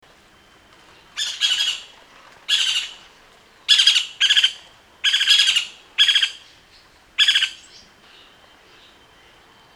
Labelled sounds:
Golden-cheeked Woodpecker (Melanerpes chrysogenys)
- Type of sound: call
- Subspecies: flavinuchus
- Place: Puerto Escondido-Oaxaca Highway, Oaxaca, Mexico
- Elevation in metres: 750
- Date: 2013-04-06 10:00
- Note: natural vocalization; calls from a pair of birds in a few large trees near a house surrounded by cutover thornscrub